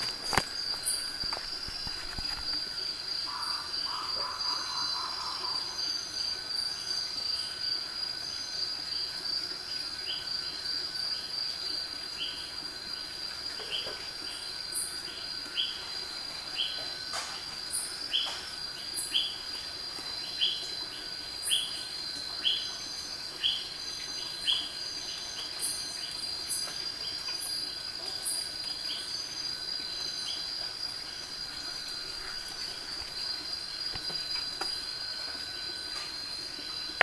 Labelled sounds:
Philippine Frogmouth (Batrachostomus septimus)
- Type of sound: call
- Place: Sibaliw Research Station Panay, Philippines
- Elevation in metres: 800
- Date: 2017-03-13 19:00